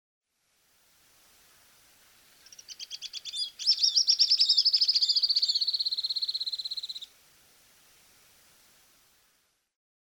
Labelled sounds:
Grey Elaenia (Myiopagis caniceps)
- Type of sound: song
- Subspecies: caniceps
- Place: Serrania de Acambuco, Tartagal, Salta, Argentina